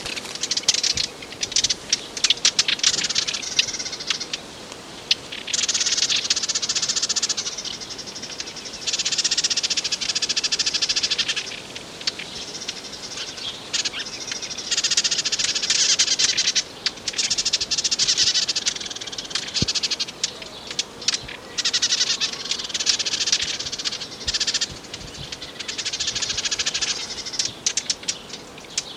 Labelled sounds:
Lesser Whitethroat (Curruca curruca)
- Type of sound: alarm call, call
- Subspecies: curruca
- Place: Kibbutz Lotan, Be'er Sheva, South District, Israel
- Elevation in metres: 120
- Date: 1999-04-04
- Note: Calls from a group of 40 (!) birds, foraging in a flowering bush